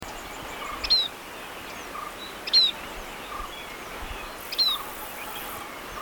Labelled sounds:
Scaly-breasted Munia (Lonchura punctulata)
- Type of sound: call
- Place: Sighur Ghat road, Tamil Nadu, India
- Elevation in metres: 1500
- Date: 2010-01-22